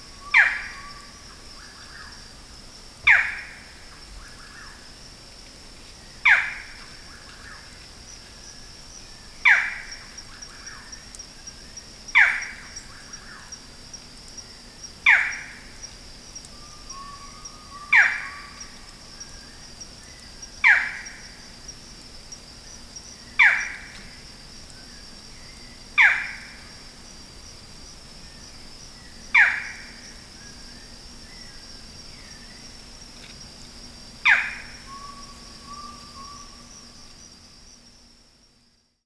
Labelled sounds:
Barred Forest Falcon (Micrastur ruficollis)
- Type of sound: song